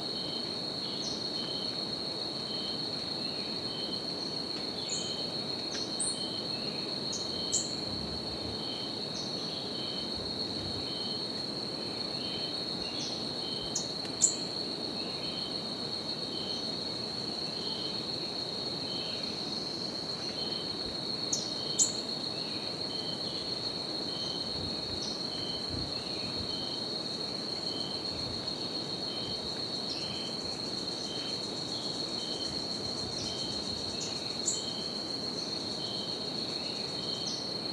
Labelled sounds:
Bronzy Inca (Coeligena coeligena)
- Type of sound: call